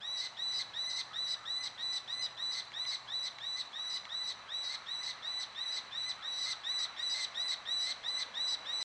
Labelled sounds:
Merlin (Falco columbarius)
- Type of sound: call
- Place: La Malbaie, Charlevoix-Est, Québec, Canada
- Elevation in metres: 0
- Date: 2017-07-25 09:30